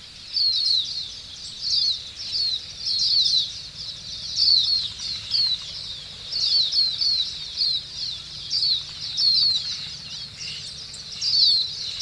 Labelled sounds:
Chestnut-flanked White-eye (Zosterops erythropleurus)